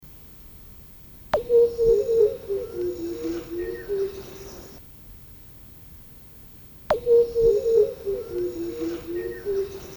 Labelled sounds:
Bay Coucal (Centropus celebensis)
- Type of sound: song
- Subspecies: celebensis
- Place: Toraut, Sulawesi, Indonesia
- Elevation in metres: 270